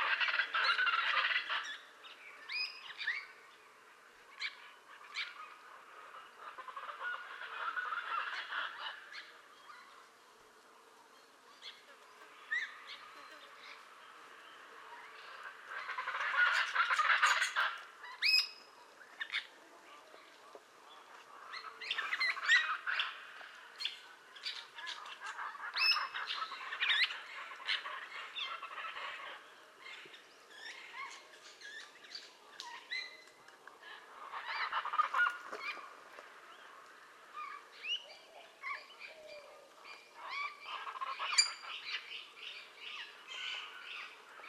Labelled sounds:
Nutting's Flycatcher (Myiarchus nuttingi)